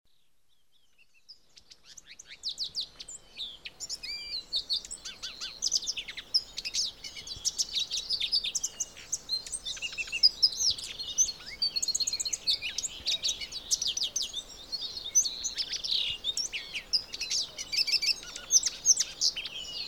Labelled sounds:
Lawrence's Goldfinch (Spinus lawrencei)
- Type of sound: song
- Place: Meling Ranch, Sierra San Pedro Martir, Baja California, Mexico
- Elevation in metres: 600
- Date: 2006-05-11
- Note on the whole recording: 1st of two consecutive cuts